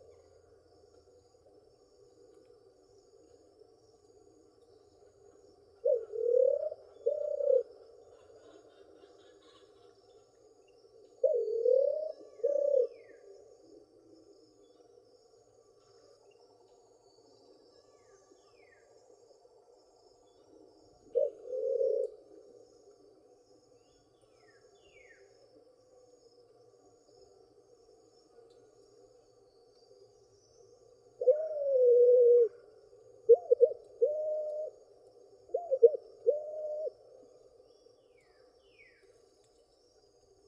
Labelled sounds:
White-crowned Pigeon (Patagioenas leucocephala)
- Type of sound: song